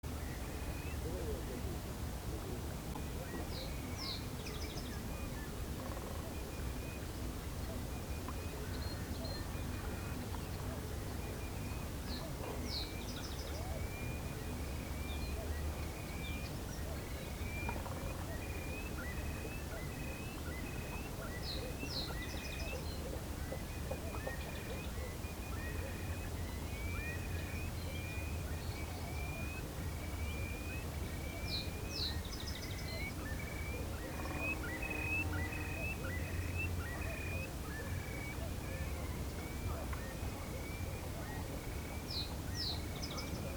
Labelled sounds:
Common Reed Bunting (Emberiza schoeniclus)
- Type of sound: song
- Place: Mariinsko-Posadskiy rayon, Chuvashia, Russian Federation
- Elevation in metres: 50
- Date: 2017-05-24 16:30